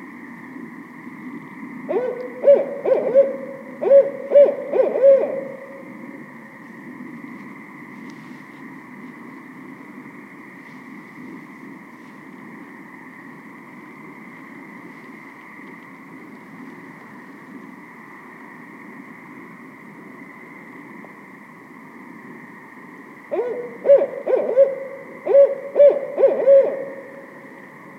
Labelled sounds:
Barred Owl (Strix varia)
- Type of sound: call